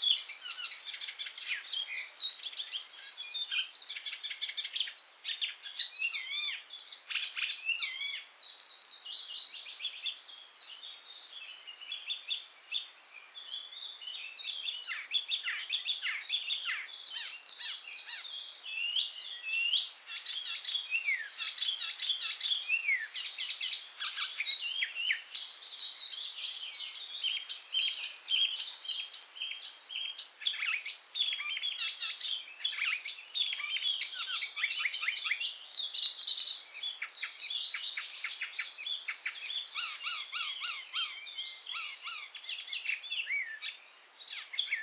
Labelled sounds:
Icterine Warbler (Hippolais icterina)